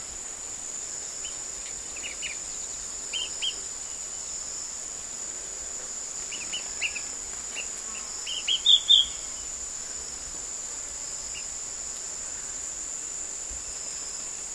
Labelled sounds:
Black-faced Munia (Lonchura molucca)
- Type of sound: call
- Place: Weda, Central Halmahera, North Maluku, Indonesia
- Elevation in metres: 200
- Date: 2013-09-14 10:30